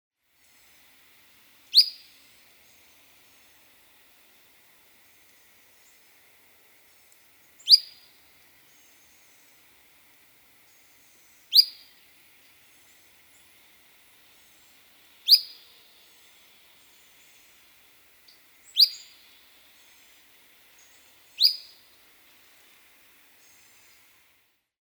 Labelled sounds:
La Sagra's Flycatcher (Myiarchus sagrae)
- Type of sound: call
- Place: Matheson Hammock Park, Miami-Dade County, Florida, United States
- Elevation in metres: 0
- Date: 2014-02-06 08:47
- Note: in city park with many trees, vagrant